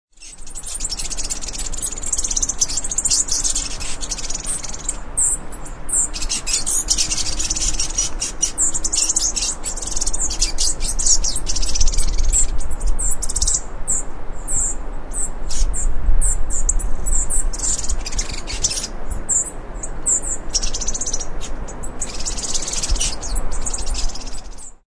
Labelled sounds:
Parodi's Hemispingus (Kleinothraupis parodii)
- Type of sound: song?
- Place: Abra Malaga, Cusco, Peru
- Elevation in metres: 3400
- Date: 2010-09-27 10:00
- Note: 2 birds after playback